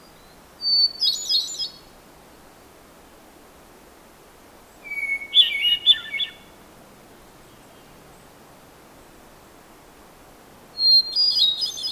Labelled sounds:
Hermit Thrush (Catharus guttatus)
- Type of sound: song